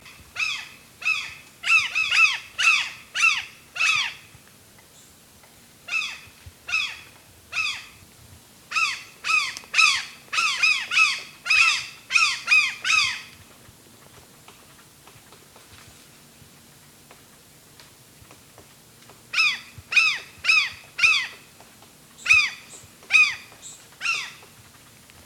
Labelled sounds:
Azure Jay (Cyanocorax caeruleus)
- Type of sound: call
- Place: Itapoá - Volta Velha, Santa Catarina, Brazil
- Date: 2004-08-10 10:45
- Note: ID certainty 100%. (Archiv. tape 334 side B track 8 seq. B)